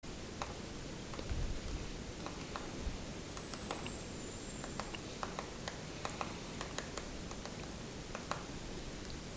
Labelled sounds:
Hazel Grouse (Tetrastes bonasia)
- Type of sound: call
- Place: Kiknursky District, Kirovskaya oblast, Russian Federation
- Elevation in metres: 140
- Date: 2014-02-23 09:00